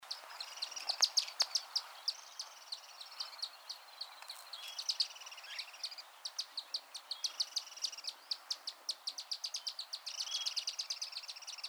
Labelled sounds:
Tawny Tit-Spinetail (Sylviorthorhynchus yanacensis)
- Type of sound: call, song
- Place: Pongo, Cochabamba Department, Bolivia
- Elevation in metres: 3900
- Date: 2009-09-23 10:30
- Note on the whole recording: Response to playback (of a cut from Ancash, Peru) from a trio of birds flicking wings and fanning tails agitatedly, perched only about 1m up in arid scrub in vegetated gully with scattered Polylepis. Probable song at 0:55